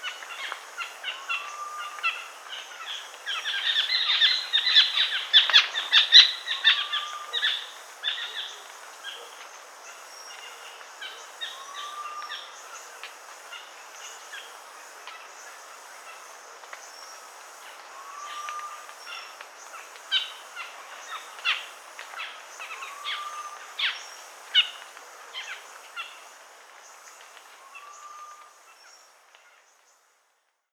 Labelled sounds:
Black Bulbul (Hypsipetes leucocephalus)